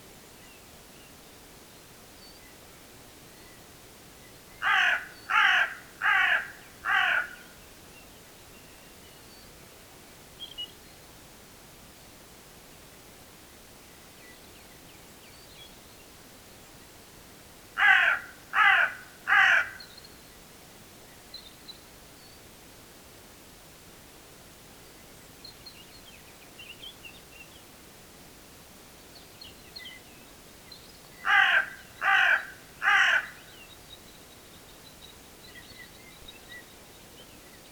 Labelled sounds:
Carrion Crow (Corvus corone)
- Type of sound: call